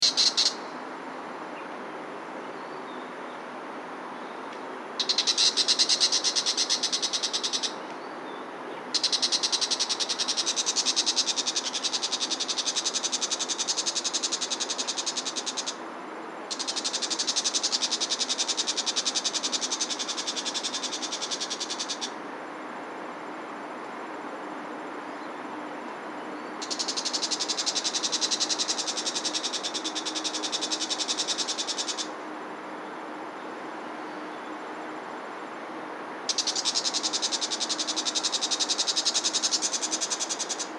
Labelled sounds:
Tiger Shrike (Lanius tigrinus)
- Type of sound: song
- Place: Singapore Gardens by the Bay, Singapore
- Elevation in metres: 10
- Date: 2016-09-07 07:35
- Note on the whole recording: calling from top of small tree. a bit of traffic noise in the background